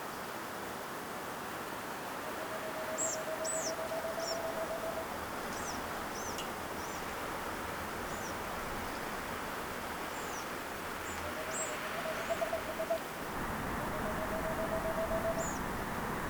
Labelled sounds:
Boreal Owl (Aegolius funereus)
- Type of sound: alarm call, begging call, call
- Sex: female
- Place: Grande-Rivière Château, Jura, Bourgogne-Franche-Comté, France
- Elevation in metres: 1100
- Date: 2021-04-09 23:00